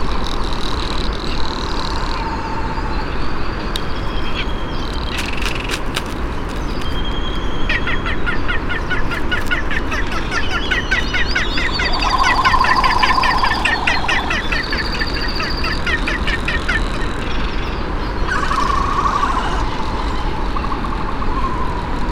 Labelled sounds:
Great Frigatebird (Fregata minor)